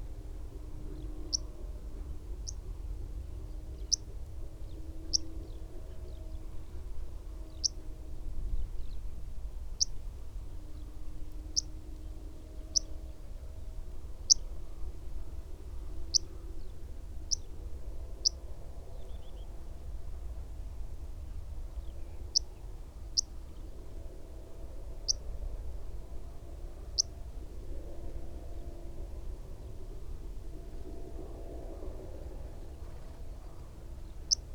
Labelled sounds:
Corn Bunting (Emberiza calandra)